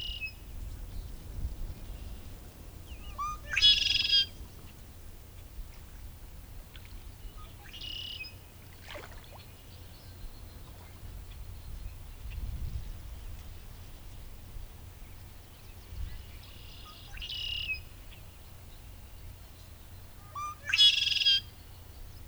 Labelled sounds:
Red-winged Blackbird (Agelaius phoeniceus)
- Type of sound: song